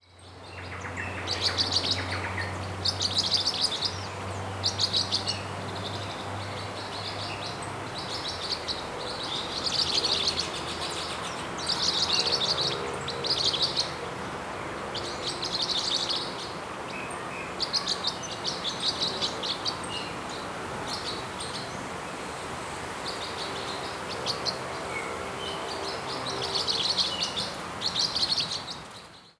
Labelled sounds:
Cobalt-rumped Parrotlet (Forpus xanthopterygius)
- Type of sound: call
- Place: Jardin Botanico Santa Cruz, Bolivia
- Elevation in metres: 400
- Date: 2015-09-10 13:30